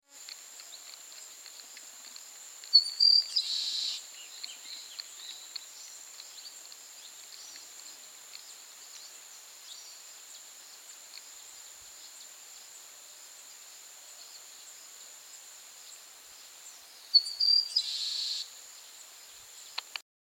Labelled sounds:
Chestnut-capped Blackbird (Chrysomus ruficapillus)
- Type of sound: song
- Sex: male
- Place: Belo Oriente, Minas Gerais, Brazil
- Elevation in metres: 260
- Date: 2014-03-17 15:00